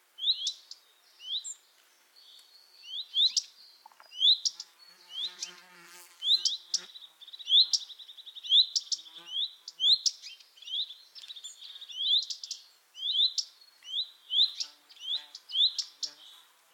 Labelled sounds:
Common Redstart (Phoenicurus phoenicurus)
- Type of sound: alarm call
- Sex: female, male
- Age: adult
- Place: Snieznik Massif, Kłodzko County, Lower Silesian Voivodeship, Poland
- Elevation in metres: 1200
- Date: 2023-07-06 14:30
- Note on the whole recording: high forest zone, spruce, 3 birds